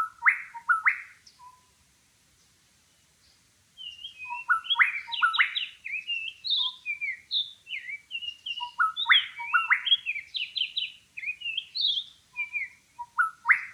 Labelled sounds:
Gorgeous Bushshrike (Telophorus viridis)
- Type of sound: song